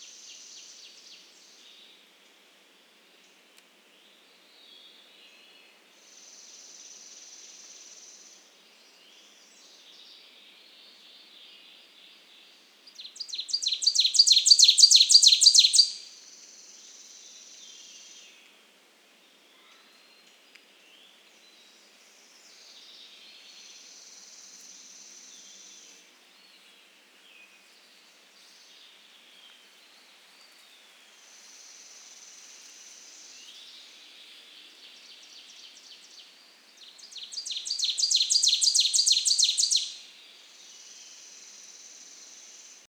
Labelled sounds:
Ovenbird (Seiurus aurocapilla)
- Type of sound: song